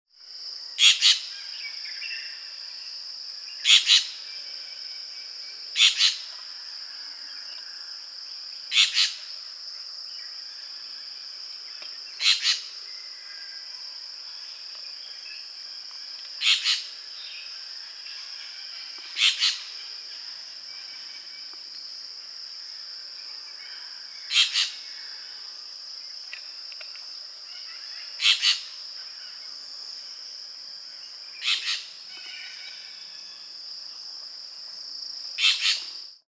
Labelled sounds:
Andaman Treepie (Dendrocitta bayleii)
- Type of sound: call
- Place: Road to Chidya Tapu, South Andaman County, Andaman and Nicobar Islands, India
- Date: 2017-04-21 17:30